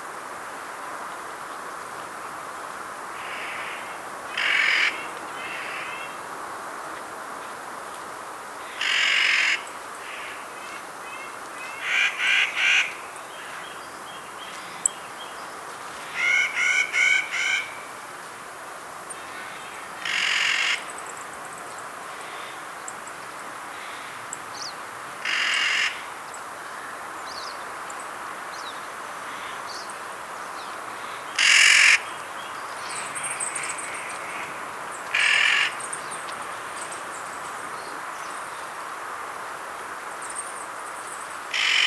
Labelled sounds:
Clark's Nutcracker (Nucifraga columbiana)
- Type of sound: call